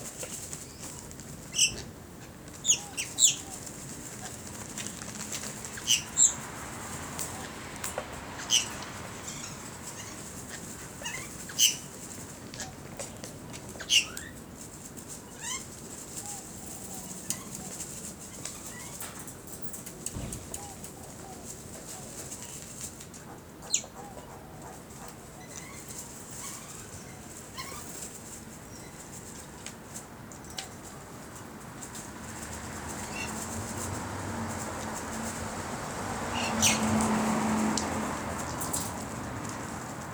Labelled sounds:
Common Myna (Acridotheres tristis)
- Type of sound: song